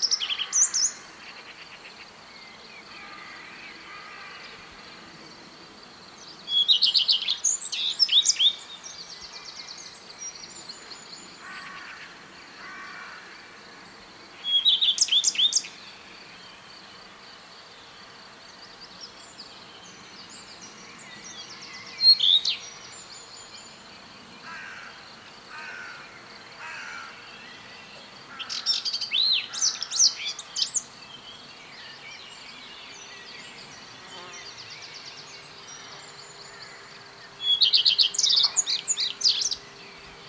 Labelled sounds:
Common Redstart (Phoenicurus phoenicurus)
- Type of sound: song